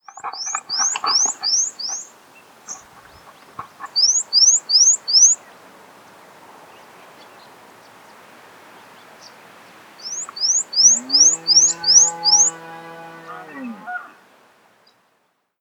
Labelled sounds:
Cape Penduline Tit (Anthoscopus minutus)
- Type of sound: call
- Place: Wolmaransstad, Southern DC, North West, South Africa
- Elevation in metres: 1400
- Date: 2019-04-19 07:00
- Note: Bird calling from top of tree